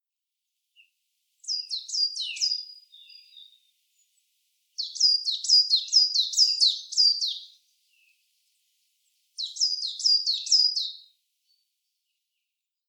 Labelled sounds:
Coal Tit (Periparus ater)
- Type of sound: song
- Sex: male
- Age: adult
- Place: Essen-Werden, Ruhrgebiet, Nordrhein-Westfalen, Germany
- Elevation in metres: 90
- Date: 2012-12-28 09:36